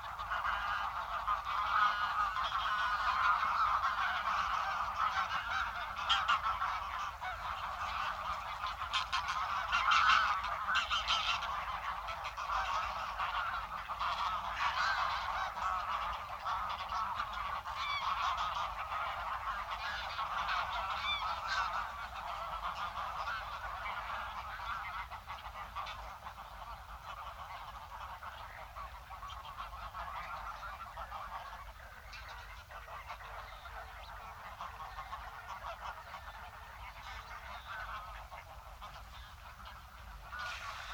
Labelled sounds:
Greylag Goose (Anser anser)